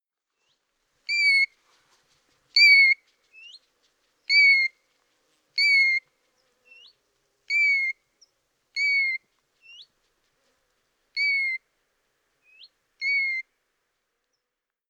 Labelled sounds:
European Golden Plover (Pluvialis apricaria)
- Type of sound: alarm call, call, flight call
- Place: Falkvåltjänarna, Storsjö, Härjedalen, Sweden
- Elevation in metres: 900
- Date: 2021-07-17 06:55
- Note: Recorded: General observations: Alpine moor with minor bogs, close to a mountain lake. Plover flies in a circle around the recordist calling. Temperature: 11°C/51.8 °F. No wind. Recording remarks: The alarm call in flight appeared to be shorter and with a slighty different pitch than the alarm call uttered when perched, see XC663984 Other distinguishable species: • Willow Warbler, Phylloscopus trochilus, call, at e.g. 0:03.3 (vaguely) Classification and rendering: NatureGuides, 2020, Birds of Western Palearctic, AppStore. Recording equipment: Dodotronic Hi-sound Stereo AOL Parabolic Microphone, Sony PCM-A10 Recorder